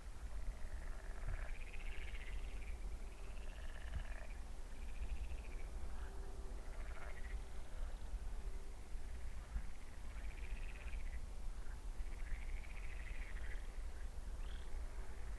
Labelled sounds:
Baillon's Crake (Zapornia pusilla)